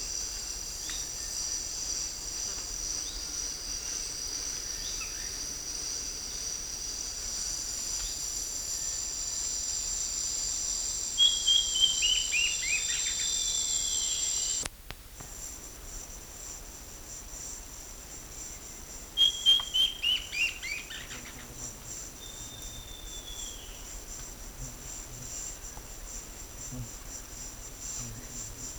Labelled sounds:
Southern Chestnut-tailed Antbird (Sciaphylax hemimelaena)
- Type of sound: song